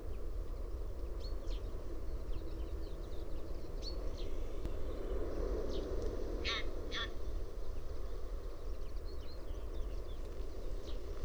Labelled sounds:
Ruff (Calidris pugnax)
- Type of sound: call, flight call
- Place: Tacumshin Lake (East End), County Wexford, Ireland
- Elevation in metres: 0
- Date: 2023-08-07 07:30
- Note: Several passing over mike, heard calls. Two calls recorded